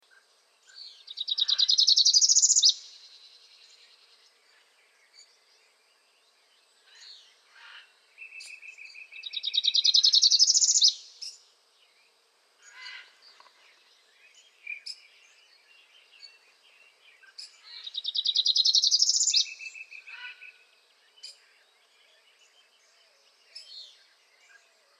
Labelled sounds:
Tropical Parula (Setophaga pitiayumi)
- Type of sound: song
- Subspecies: pulchra
- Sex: male
- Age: adult
- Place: Road to Santa Rosa at km 243 on Hwy 16, Sonora, Mexico
- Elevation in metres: 800
- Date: 2019-07-30 07:02
- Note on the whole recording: interval shortened at 0:54